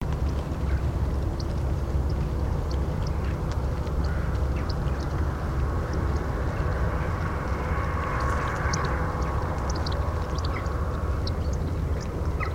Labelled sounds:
Yellowhammer (Emberiza citrinella)
- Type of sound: flight call
- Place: Great Britain (near Foxley), Wiltshire, England, United Kingdom
- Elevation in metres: 80
- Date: 2020-12-30 13:00
- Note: A small flock of eight birds moving across farmland